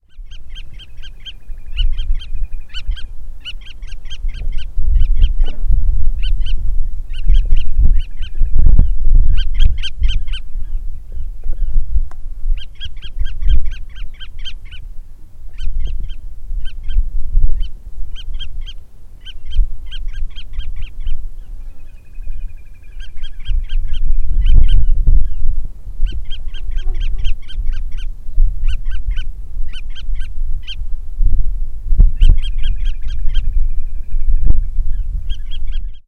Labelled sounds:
Bar-tailed Godwit (Limosa lapponica)
- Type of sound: alarm call
- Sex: female
- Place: Utsjoki, Pohjois-Lappi, Lapland, Finland
- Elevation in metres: 160
- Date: 2013-06-20 19:30
- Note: Typical moor of Finnish Lapland. The given location is incorrect, because the nest grounds need to be protected